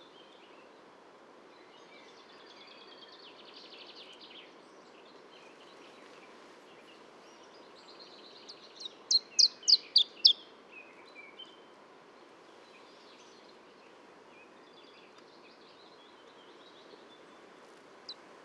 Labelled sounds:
Iberian Chiffchaff (Phylloscopus ibericus)
- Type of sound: song